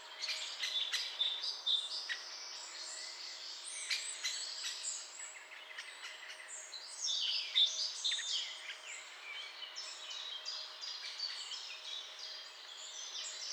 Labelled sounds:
Middle Spotted Woodpecker (Dendrocoptes medius)